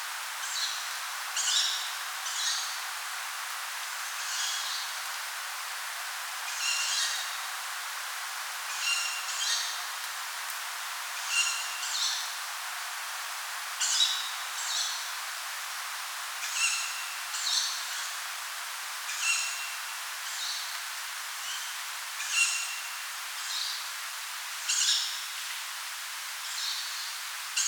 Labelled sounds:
Tawny Owl (Strix aluco)
- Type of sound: begging call
- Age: juvenile
- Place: gmina Turawa (near Zawada), Opole Voivodeship, Poland
- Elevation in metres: 170
- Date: 2023-06-07 22:04